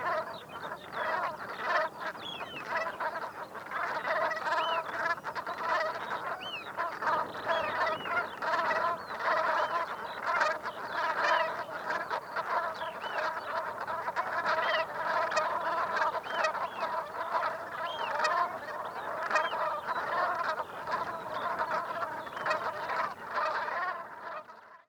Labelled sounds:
Brant Goose (Branta bernicla)
- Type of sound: call